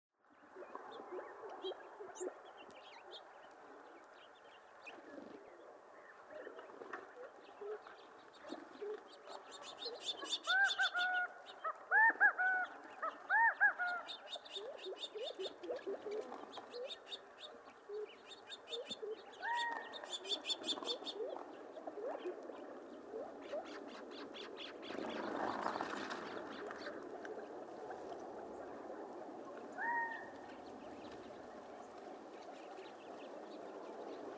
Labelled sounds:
Gambel's Quail (Callipepla gambelii)
- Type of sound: call, song
- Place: bird feeders on Foothills Road, Portal, Arizona, United States
- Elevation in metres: 1400
- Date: 2013-03-14 15:25
- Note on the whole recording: various calls from numerous quail coming to very active bird feeders. amplified 6 db from 200 to 2000HZ